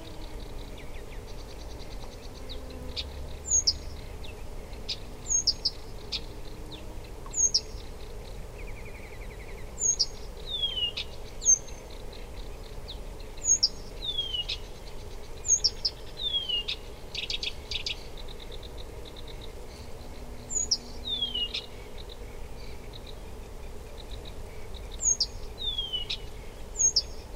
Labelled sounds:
Blyth's Reed Warbler (Acrocephalus dumetorum)